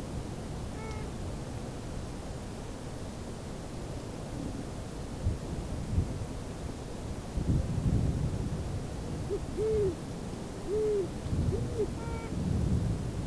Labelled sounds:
Great Horned Owl (Bubo virginianus)
- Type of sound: call